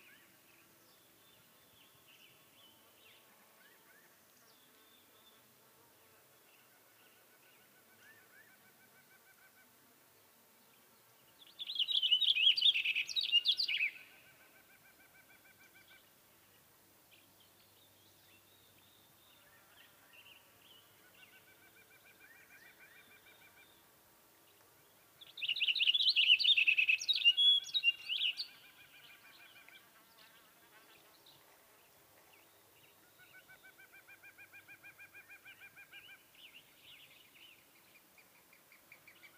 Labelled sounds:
Cassin's Finch (Haemorhous cassinii)
- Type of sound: song